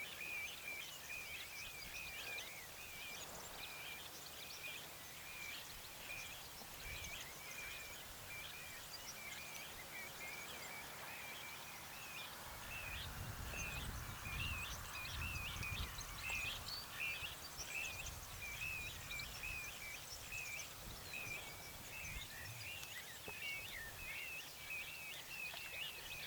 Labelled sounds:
Little Ringed Plover (Charadrius dubius)
- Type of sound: display flight